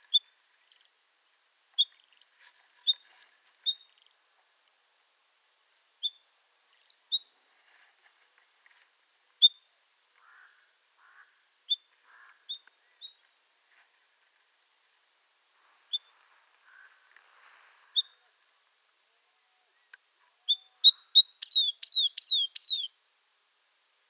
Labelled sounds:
Abert's Towhee (Melozone aberti)